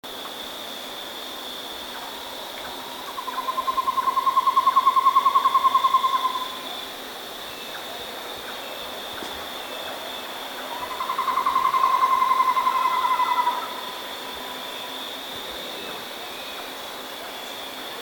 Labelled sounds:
Asian Barred Owlet (Glaucidium cuculoides)
- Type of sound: alarm call, call
- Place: Nameri Eco Camp, Assam, India
- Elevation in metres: 90
- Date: 2017-02-25 05:00
- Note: At least two birds present